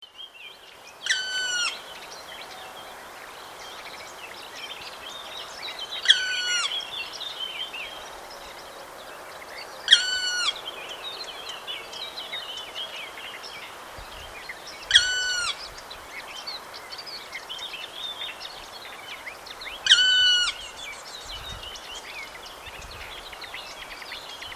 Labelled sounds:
Black Woodpecker (Dryocopus martius)
- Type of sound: call
- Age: adult
- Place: Lavrica, Škofljica, Ljubljana, Slovenia
- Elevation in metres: 280
- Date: 2020-05-11 08:00